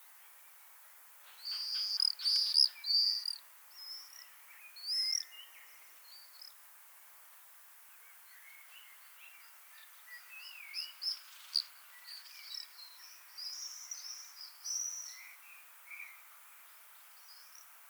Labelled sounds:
Common Swift (Apus apus)
- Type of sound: flight call